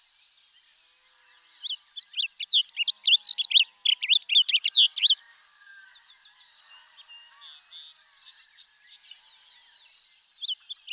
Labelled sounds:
Blue Grosbeak (Passerina caerulea)
- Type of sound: song
- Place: Erongarícuaro, Michoacán, Mexico
- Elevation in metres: 2000
- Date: 2020-07-11 07:30